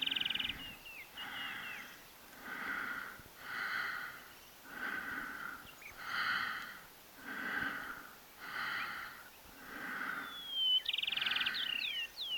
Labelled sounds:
African Rock Pipit (Anthus crenatus)
- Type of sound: song